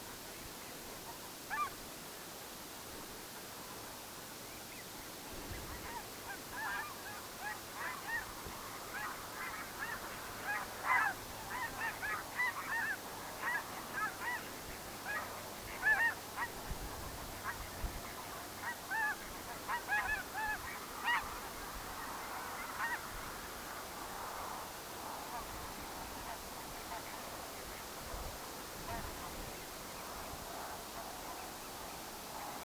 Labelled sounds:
Snow Goose (Anser caerulescens)